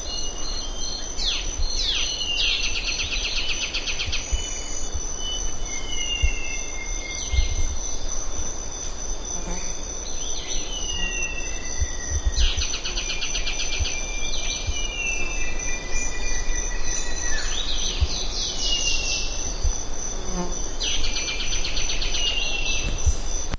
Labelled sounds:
Tawny-faced Gnatwren (Microbates cinereiventris)
- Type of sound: call